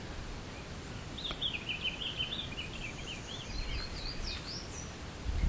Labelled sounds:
Diademed Tanager (Stephanophorus diadematus)
- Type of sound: song
- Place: Estrada do Balneário, PARNA Lagoa do Peixe, Mostardas, Rio Grande do Sul, Brazil
- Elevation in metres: 0
- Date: 2013-10-24 10:00